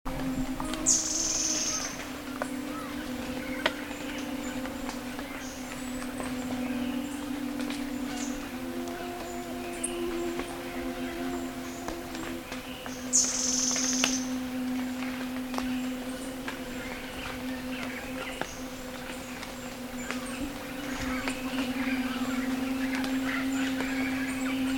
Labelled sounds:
Cinnamon Flycatcher (Pyrrhomyias cinnamomeus)